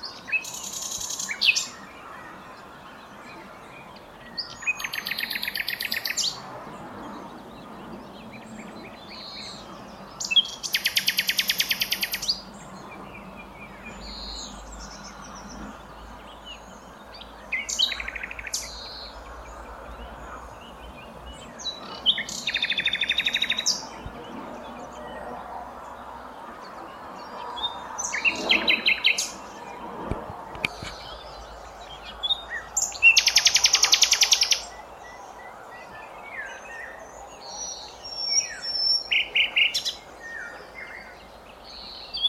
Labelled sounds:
Common Nightingale (Luscinia megarhynchos)
- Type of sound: song